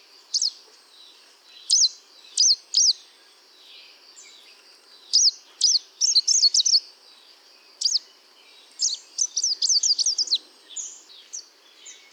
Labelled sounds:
Greenish Warbler (Phylloscopus trochiloides)